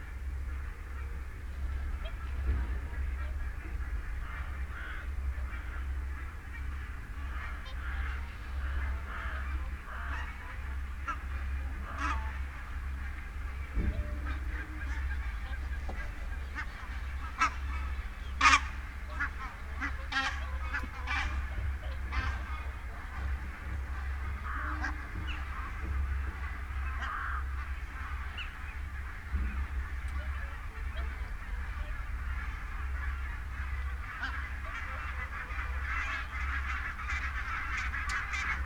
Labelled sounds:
Rook (Corvus frugilegus)